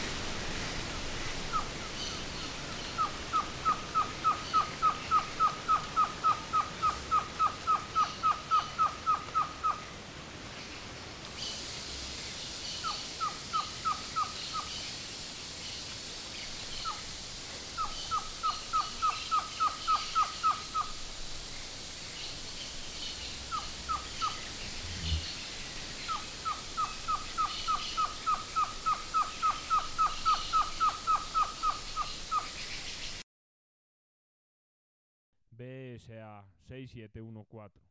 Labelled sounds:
Green-backed Trogon (Trogon viridis)